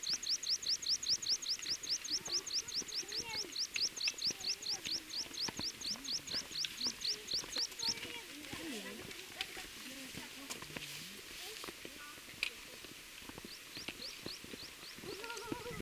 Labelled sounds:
Water Pipit (Anthus spinoletta)
- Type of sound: song